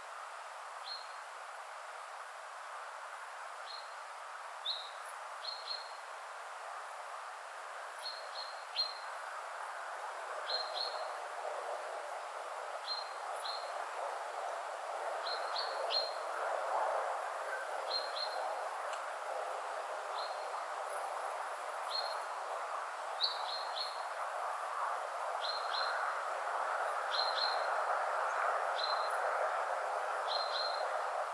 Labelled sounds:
Common Chaffinch (Fringilla coelebs)
- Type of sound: call